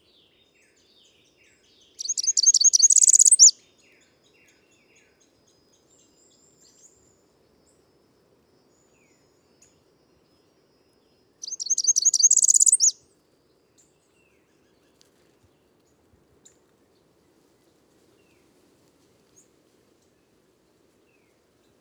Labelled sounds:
Tropical Parula (Setophaga pitiayumi)
- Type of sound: song
- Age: adult
- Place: Damião, Paraíba, Brazil
- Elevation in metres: 600
- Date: 2022-10-31 10:00